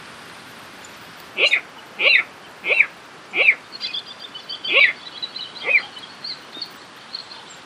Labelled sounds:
Spotted Rail (Pardirallus maculatus)
- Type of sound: call
- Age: adult
- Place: Rio Grande, Rio Grande do Sul, Brazil
- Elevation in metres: 10
- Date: 2021-11-13 6:41
- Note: Nunca tinha visto ele fazer esse chamado. Achei interessante